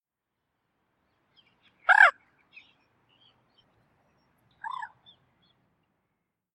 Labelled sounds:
Common Moorhen (Gallinula chloropus)
- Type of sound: call
- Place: Hofgarten, Düsseldorf, Nordrhein-Westfalen, Germany
- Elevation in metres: 40
- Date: 2015-10-09 19:04